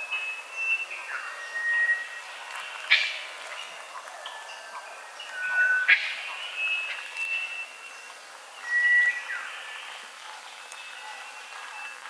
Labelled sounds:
Brown Illadopsis (Illadopsis fulvescens)
- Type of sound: song